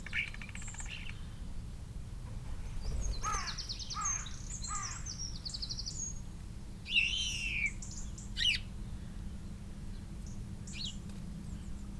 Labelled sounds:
Common Starling (Sturnus vulgaris)